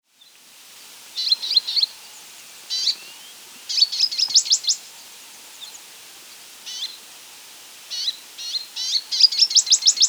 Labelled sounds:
White-bellied Sunbird (Cinnyris talatala)
- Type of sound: call, song
- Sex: male
- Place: Vaalkop Dam, Bird Sanctuary section, North West, South Africa
- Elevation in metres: 1000
- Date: 2016-07-03 08:00
- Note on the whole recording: A male singing and calling from the top of a tallish tree. Later on in the clip it starts giving an interesting, fast-paced, soft song which includes mimicry